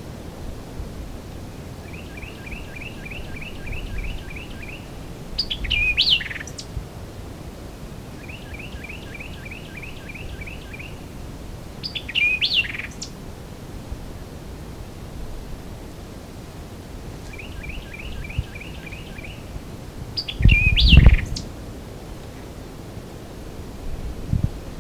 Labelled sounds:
White-eyed Vireo (Vireo griseus)
- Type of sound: song